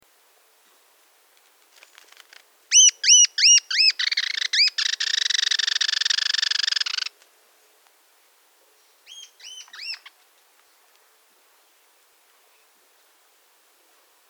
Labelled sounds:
Pied-crested Tit-Tyrant (Anairetes reguloides)
- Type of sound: call
- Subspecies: albiventris
- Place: San Damian, Ancash, Peru
- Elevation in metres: 1500
- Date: 2010-01-26 09:40